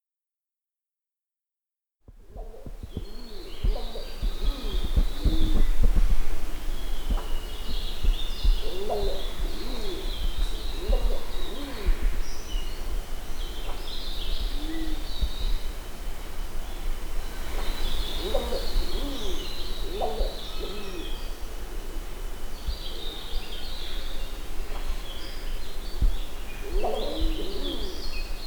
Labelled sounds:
Wompoo Fruit Dove (Ptilinopus magnificus)
- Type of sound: song
- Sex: female, male
- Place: Finch Hatton Gorge (near Finch Hatton), Mackay Regional, Queensland, Australia
- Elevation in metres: 200
- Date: 2019-12-19 06:00
- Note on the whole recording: Two well camouflaged adults were in the canopy but I could still see them from time to time as they moved positions